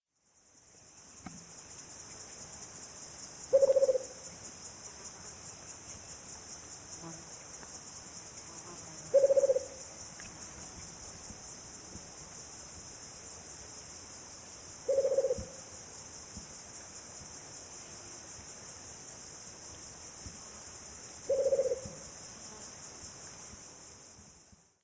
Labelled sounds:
Rufous-capped Motmot (Baryphthengus ruficapillus)
- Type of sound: song
- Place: Eldorado, Mato Grosso do Sul state, Brazil
- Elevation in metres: 340
- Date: 2011-01-06 08:50